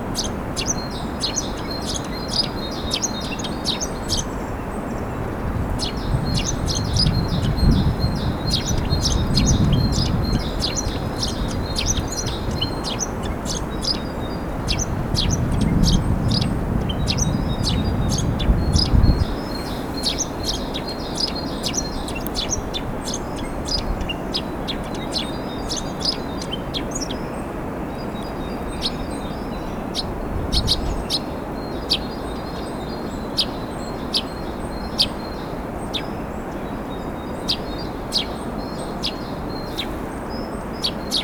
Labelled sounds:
Eurasian Tree Sparrow (Passer montanus)
- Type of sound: song